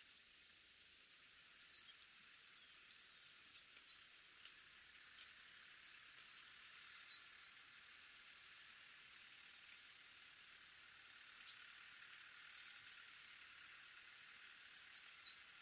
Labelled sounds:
Great Tit (Parus major)